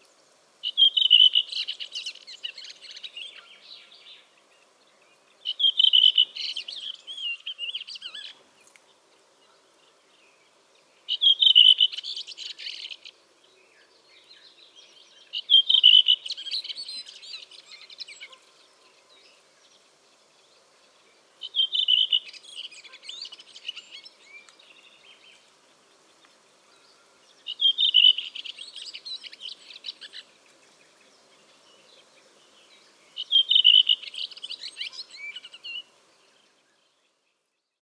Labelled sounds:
Redwing (Turdus iliacus)
- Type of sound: song